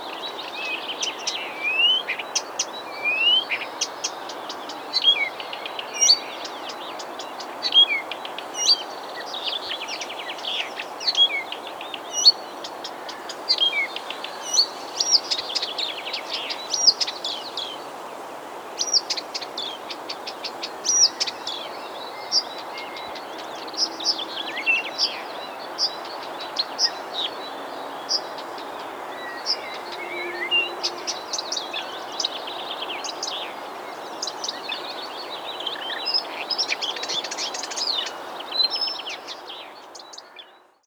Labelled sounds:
Blyth's Reed Warbler (Acrocephalus dumetorum)
- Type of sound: song